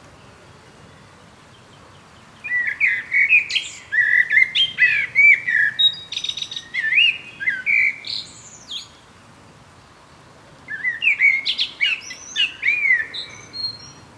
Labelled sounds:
Common Blackbird (Turdus merula)
- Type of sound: song